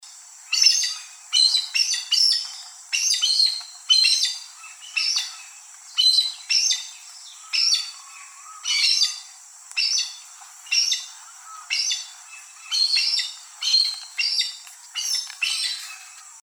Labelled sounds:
Chestnut-eared Aracari (Pteroglossus castanotis)
- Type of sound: call
- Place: Finca San Jorge, Morelia/Caquetá, Colombia
- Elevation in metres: 240
- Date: 2020-10-04 08:30